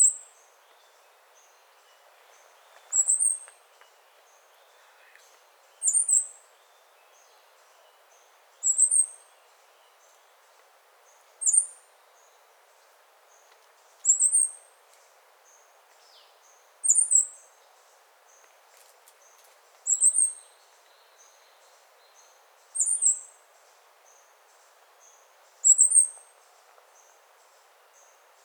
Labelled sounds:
Wrenthrush (Zeledonia coronata)
- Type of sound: song